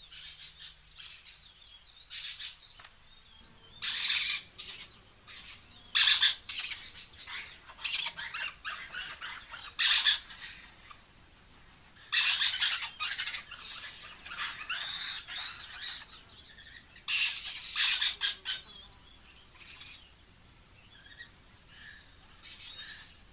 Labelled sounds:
Lesser Kestrel (Falco naumanni)